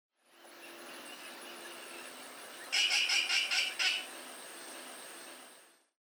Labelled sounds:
Least Bittern (Ixobrychus exilis)
- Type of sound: call
- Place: Viera Wetlands, Florida, United States
- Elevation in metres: 10
- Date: 2013-06-27 10:01
- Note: called from marsh